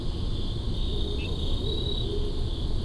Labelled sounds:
Rose-breasted Grosbeak (Pheucticus ludovicianus)
- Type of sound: nocturnal flight call
- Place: Elkins Park, PA, United States
- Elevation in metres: 60
- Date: 2023-09-21 00:42